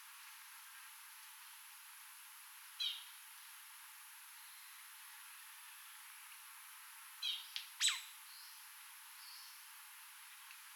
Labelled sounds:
Kinglet Manakin (Machaeropterus regulus)
- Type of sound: call